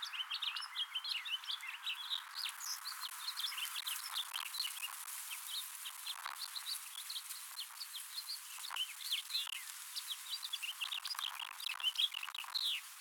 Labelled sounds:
House Finch (Haemorhous mexicanus)
- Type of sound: song